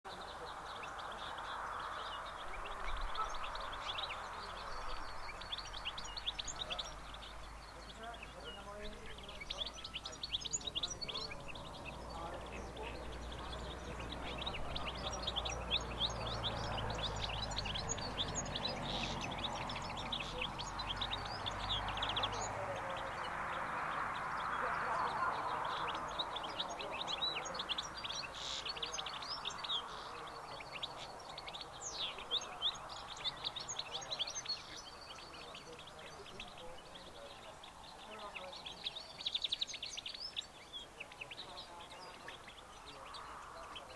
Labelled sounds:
European Goldfinch (Carduelis carduelis)
- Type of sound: call, flight call, song
- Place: refugio de la serpiente, estepa, Sevilla, Andalucía, Spain
- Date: 2015-01-10
- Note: Goldfinches eating in a bird feeder. Mountains with forest of Pinus alepensis. Jilgueros comiendo en un comedero de pájaros. Montes con bosque de Pinus Alepensis